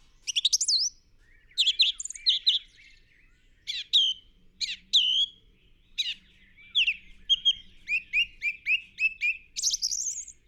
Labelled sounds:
Song Thrush (Turdus philomelos)
- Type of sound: song